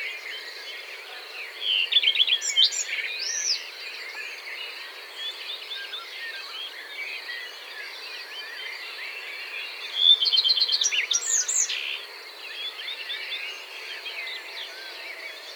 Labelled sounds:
Common Redstart (Phoenicurus phoenicurus)
- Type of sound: song